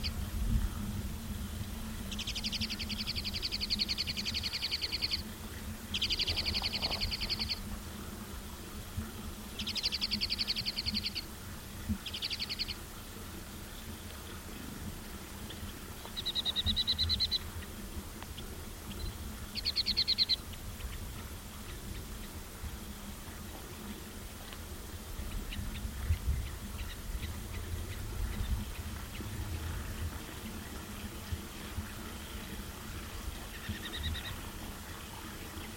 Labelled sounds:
Karoo Eremomela (Eremomela gregalis)
- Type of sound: call
- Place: Aberdeen Plain (near Rietbron), Western District, Eastern Cape, South Africa
- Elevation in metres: 800
- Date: 2015-05-31 11:30
- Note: Habitat was very dry Karoo plains with some Granaat bushes. A group of 5 Karoo Eremomelas present flitting around these thorny Granaat bushes